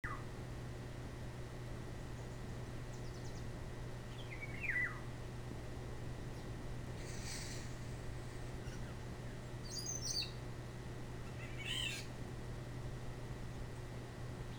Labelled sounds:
Eurasian Golden Oriole (Oriolus oriolus)
- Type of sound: song
- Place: Donske, Ukraine
- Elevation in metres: 280
- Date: 2018-07-26 05:30